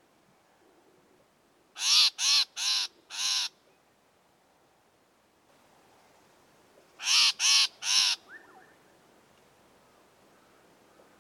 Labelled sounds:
Southern Tchagra (Tchagra tchagra)
- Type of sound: alarm call